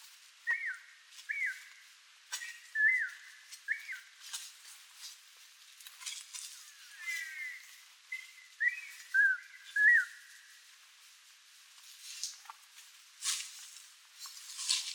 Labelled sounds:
Long-tailed Manakin (Chiroxiphia linearis)
- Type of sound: call